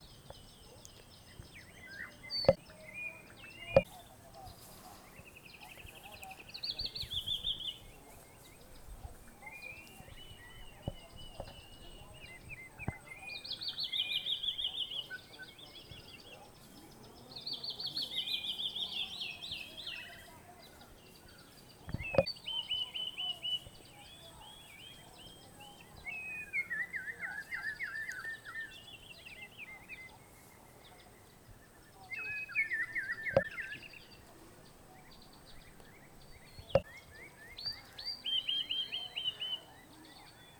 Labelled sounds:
Spotted Palm Thrush (Cichladusa guttata)
- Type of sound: song
- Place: Kingolwira, Morogoro, Tanzania
- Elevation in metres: 500
- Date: 2012-07-14 17:20